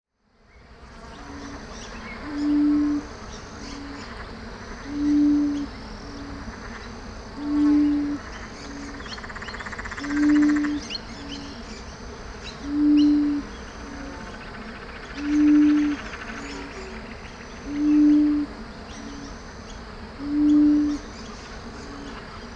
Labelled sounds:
Common Bronzewing (Phaps chalcoptera)
- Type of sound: song
- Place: Bimbi, New South Wales, Australia
- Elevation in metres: 480
- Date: 2021-10-08 18:00